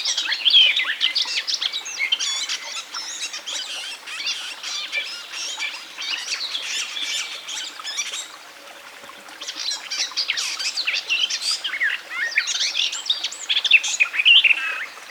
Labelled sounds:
Garden Warbler (Sylvia borin)
- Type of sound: song